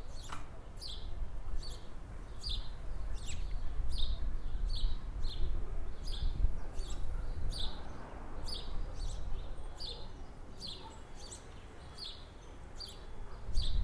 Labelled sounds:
House Sparrow (Passer domesticus)
- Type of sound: song